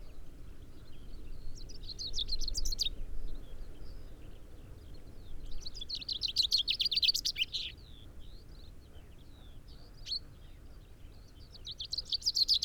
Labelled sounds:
Common Chaffinch (Fringilla coelebs)